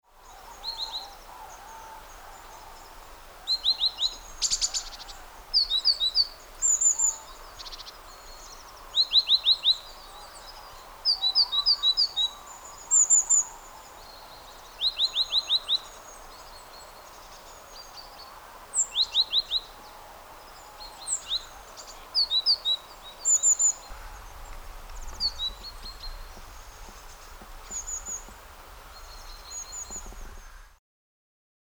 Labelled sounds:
Great Tit (Parus major)
- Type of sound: call
- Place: Gmina Dzierzgowo, Mława County, Masovian Voivodeship, Poland
- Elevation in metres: 140
- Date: 2018-10-10 09:30